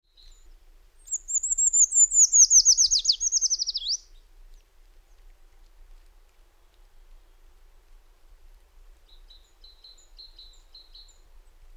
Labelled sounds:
Eurasian Treecreeper (Certhia familiaris)
- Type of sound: call, song
- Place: Gmina Lipowiec Kościelny, mławski, mazowieckie, Poland
- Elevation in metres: 170
- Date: 2017-03-09 09:30